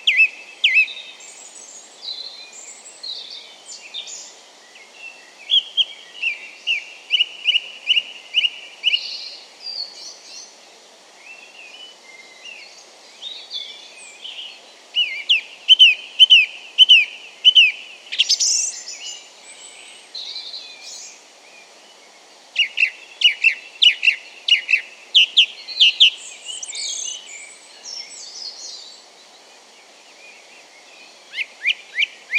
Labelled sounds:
Song Thrush (Turdus philomelos)
- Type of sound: song